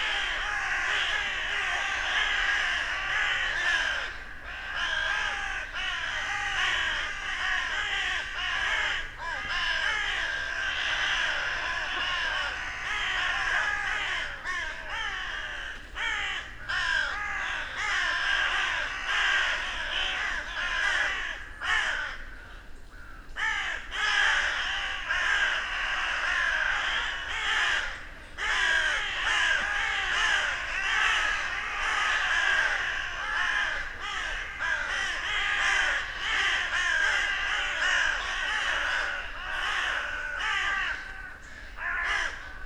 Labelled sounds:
Carrion Crow (Corvus corone)